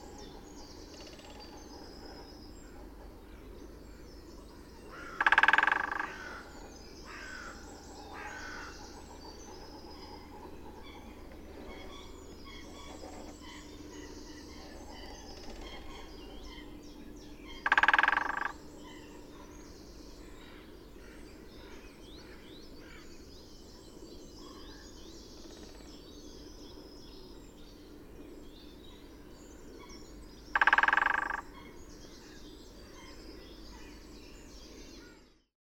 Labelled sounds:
Great Spotted Woodpecker (Dendrocopos major)
- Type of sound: drumming